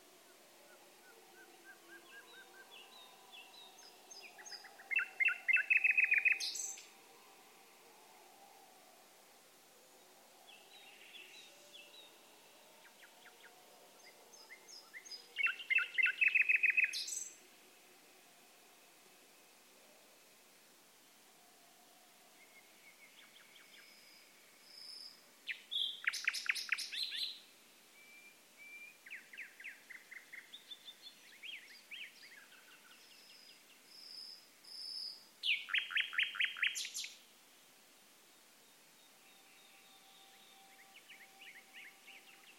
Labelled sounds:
Common Nightingale (Luscinia megarhynchos)
- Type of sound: song